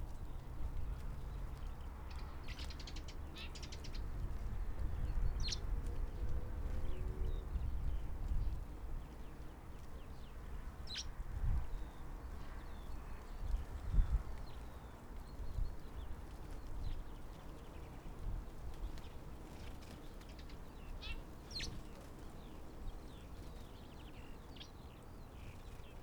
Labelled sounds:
Eurasian Tree Sparrow (Passer montanus)
- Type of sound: call